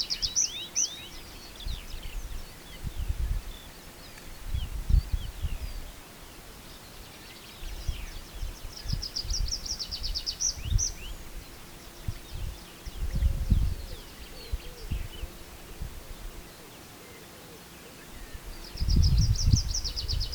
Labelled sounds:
Tree Pipit (Anthus trivialis)
- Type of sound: song